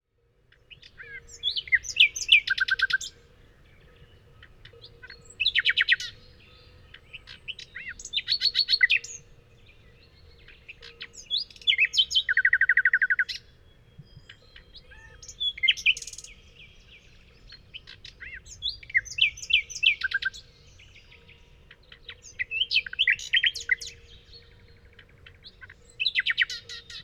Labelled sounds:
Common Nightingale (Luscinia megarhynchos)
- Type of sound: song
- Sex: male
- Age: adult
- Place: Burgohondo - el Tiemblo - Cebreros (Valle del Alberche y Tierra de Pinares) (near La Rinconada), Ávila, Castilla y León, Spain
- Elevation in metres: 750
- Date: 2022-05-04 18:30
- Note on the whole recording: Bird singing among the vegetation of bushes, near a stream